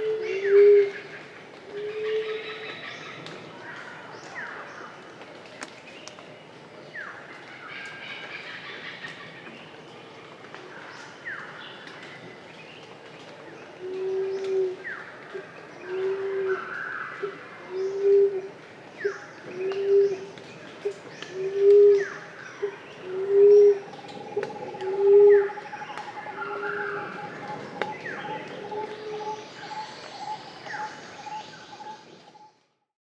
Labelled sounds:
Common Emerald Dove (Chalcophaps indica)
- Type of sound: song